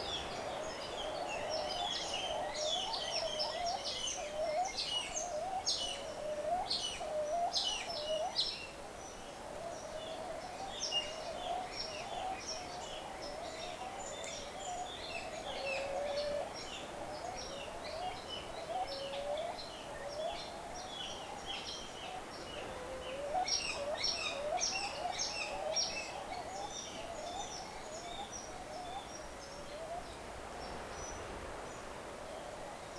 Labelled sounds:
Grey-faced Petrel (Pterodroma gouldi)
- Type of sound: flight call